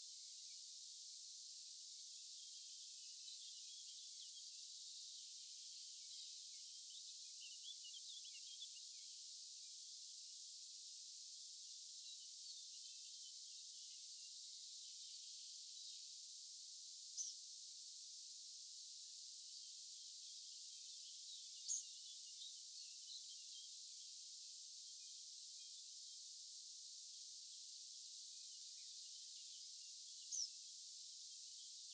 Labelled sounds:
Tree Pipit (Anthus trivialis)
- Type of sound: flight call